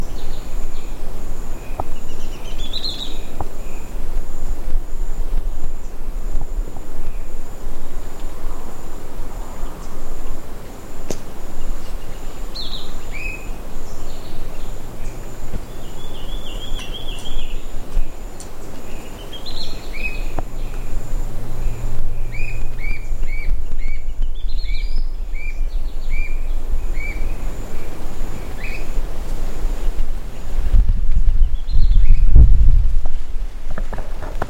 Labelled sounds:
Mouse-colored Tyrannulet (Phaeomyias murina)
- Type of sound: song
- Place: Abary Creek, 65km SE Georgetown, Guyana
- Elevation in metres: 0
- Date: 2010-03-22 07:33